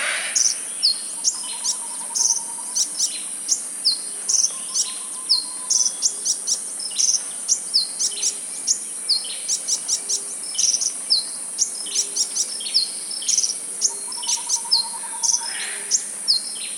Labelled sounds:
Van Hasselt's Sunbird (Leptocoma brasiliana)
- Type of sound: song